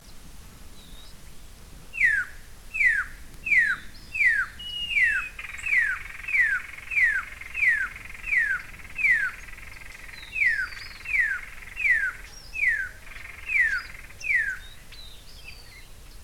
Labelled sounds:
Yellow-billed Cacique (Amblycercus holosericeus)
- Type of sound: song
- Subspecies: holosericeus
- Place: Chinkultic, Chiapas, Mexico
- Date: 2003-04-12 12:00
- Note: ID certainty 100%. (Archiv. tape 166 side A track 36 seq. A)